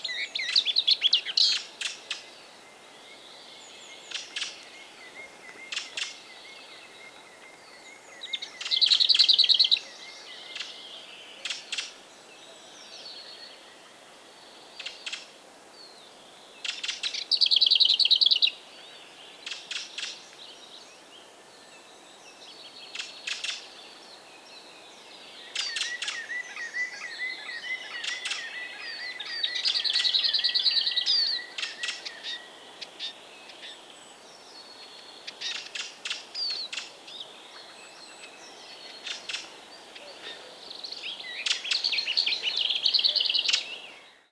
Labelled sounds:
Lesser Whitethroat (Curruca curruca)
- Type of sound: song